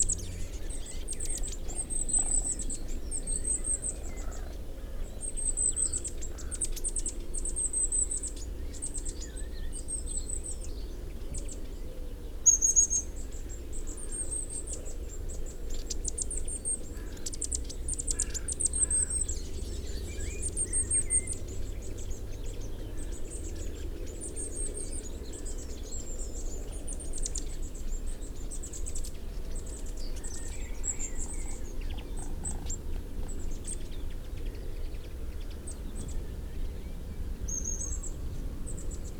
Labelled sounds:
Long-tailed Tit (Aegithalos caudatus)
- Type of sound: call
- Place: Ryedale District (near Helperthorpe), North Yorkshire, England, United Kingdom
- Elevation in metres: 80
- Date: 2012-05-30 06:42